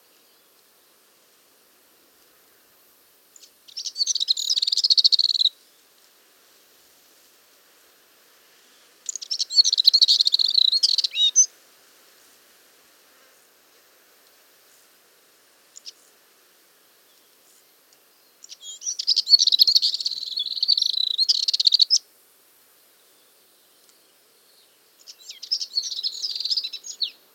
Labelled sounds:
Marmora's Warbler (Curruca sarda)
- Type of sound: song